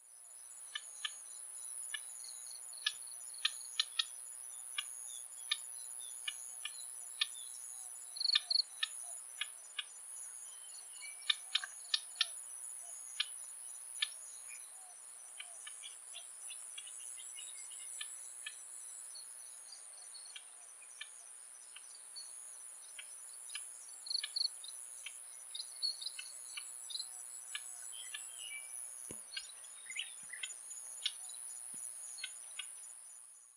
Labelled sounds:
Thick-billed Warbler (Arundinax aedon)
- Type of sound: call
- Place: Phou Phanang (Tun Wealth), Vientiane Prefecture, Laos
- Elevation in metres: 180
- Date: 2020-12-04 09:00
- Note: Soft contact calls by a migrant/wintering bird in low bushes